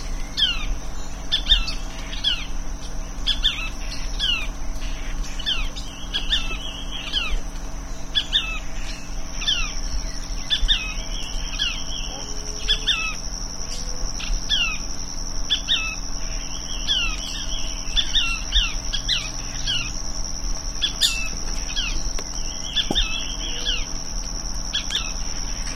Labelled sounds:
White-lored Spinetail (Synallaxis albilora)
- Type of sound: call?